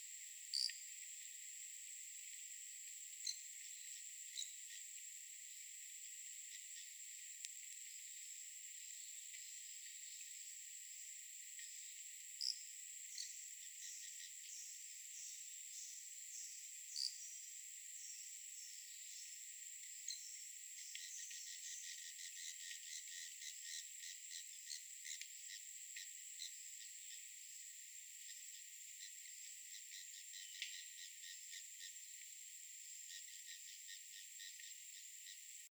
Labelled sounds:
Black-capped Pygmy Tyrant (Myiornis atricapillus)